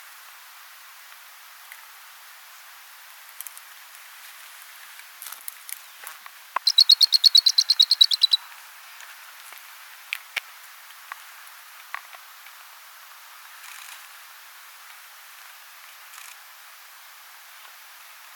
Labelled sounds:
Scale-throated Earthcreeper (Upucerthia dumetaria)
- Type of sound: song
- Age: adult
- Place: Banos las Colinas, Chile
- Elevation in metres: 2700
- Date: 2023-11-09 12:30
- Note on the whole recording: Vocalizations from single individual